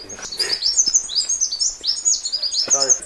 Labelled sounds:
Spectacled Whitestart (Myioborus melanocephalus)
- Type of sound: song
- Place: Calla Calla to Leymebamba, Amazonas, Peru
- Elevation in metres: 2700
- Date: 2014-05-17 07:30